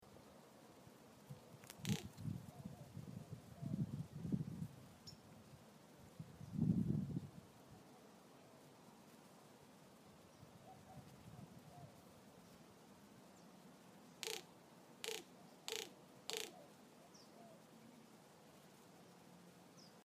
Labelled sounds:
Greater Roadrunner (Geococcyx californianus)
- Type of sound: call
- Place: Yuma East Wetlands, Yuma, Arizona, United States
- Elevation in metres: 40
- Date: 2016-05-23 09:00
- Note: Bill rattle call. Tucked into a dense thicket of tamarisk about 7' off the ground and maybe 10' from me. An adult bird was foraging about 50-100m away but I'm not sure if this was an adult or a juvenile